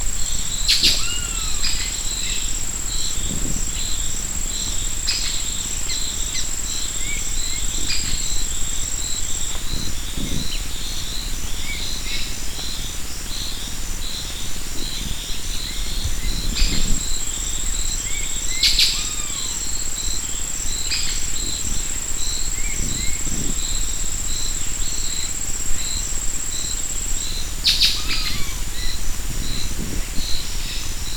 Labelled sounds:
Elegant Woodcreeper (Xiphorhynchus elegans)
- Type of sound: song
- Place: Los Indios, Pando, BO, Bolivia
- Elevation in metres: 150
- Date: 2005-10-17 10:30
- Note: track T235. Habitat: Tall riverine forest. Weather: Overcast. Perch height: ?m. Distance to observer: 15m. Id-ed by: Voice. Sex of main vocalizer: ?. Number vocalizing: 1